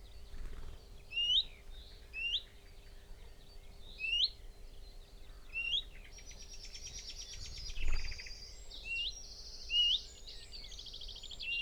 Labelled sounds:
Willow Warbler (Phylloscopus trochilus)